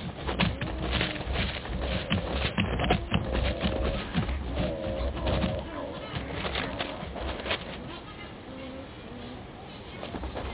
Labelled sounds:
Cory's Shearwater (Calonectris borealis)
- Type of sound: begging call